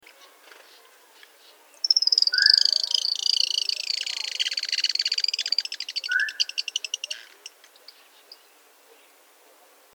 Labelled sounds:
Dusky-tailed Canastero (Pseudasthenes humicola)
- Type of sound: call
- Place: PN La Campana, Chile
- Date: 2010-02-12 10:00